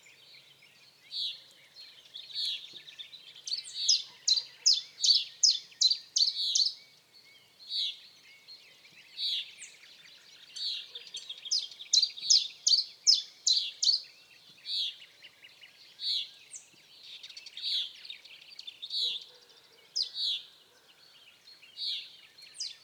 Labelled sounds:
Common Chiffchaff (Phylloscopus collybita)
- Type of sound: song